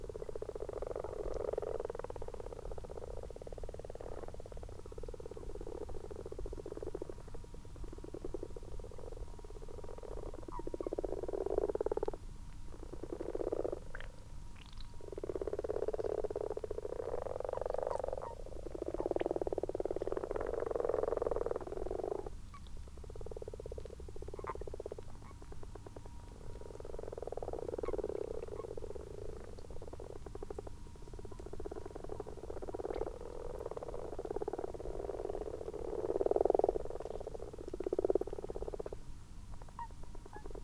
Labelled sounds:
Common Frog (Rana temporaria)
- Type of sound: advertisement call
- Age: adult
- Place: Ryedale District (near Helperthorpe), North Yorkshire, England, United Kingdom
- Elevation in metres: 80
- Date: 2022-03-20 23:12
- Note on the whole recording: Common frog and common toad calls ... from time edited unattended extended recording ... frogs and toads spawning in local back garden pond